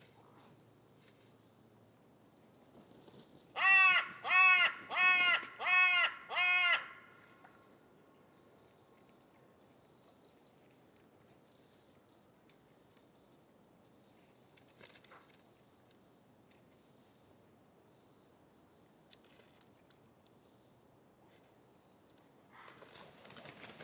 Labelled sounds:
Carrion Crow (Corvus corone)
- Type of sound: call